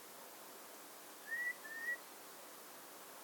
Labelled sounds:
Eurasian Curlew (Numenius arquata)
- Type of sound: nocturnal flight call
- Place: Nijmegen, Nijmegen, Gelderland, Netherlands
- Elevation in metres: 30
- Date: 2020-07-07 00:58